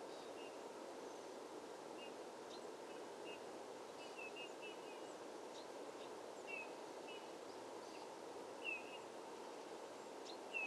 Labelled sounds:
Eurasian Bullfinch (Pyrrhula pyrrhula)